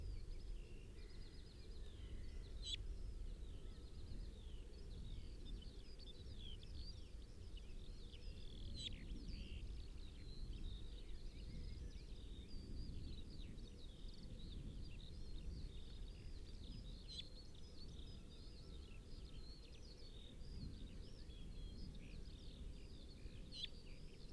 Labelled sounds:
Corn Bunting (Emberiza calandra)
- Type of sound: call
- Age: adult
- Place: Ryedale District, (near West Lutton), North Yorkshire, England, United Kingdom
- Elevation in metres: 90
- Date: 2019-06-07 05:22